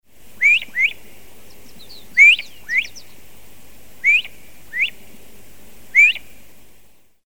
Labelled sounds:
Elegant Crested Tinamou (Eudromia elegans)
- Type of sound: song
- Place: Piedra Parada, Chubut, Argentina
- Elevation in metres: 450
- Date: 1999-07-09